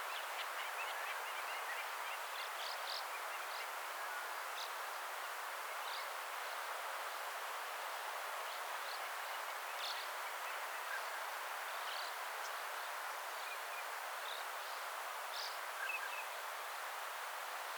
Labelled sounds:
Chilean Swallow (Tachycineta leucopyga)
- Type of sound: call